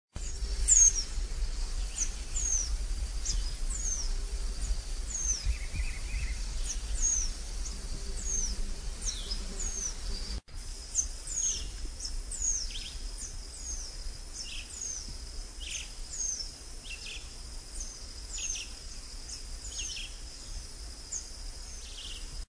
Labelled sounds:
Scale-throated Hermit (Phaethornis eurynome)
- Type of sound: call, song
- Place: Reserva Esmeralda, Guaraní, Misiónes, Argentina
- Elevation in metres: 400
- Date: 2004-11-26 07:30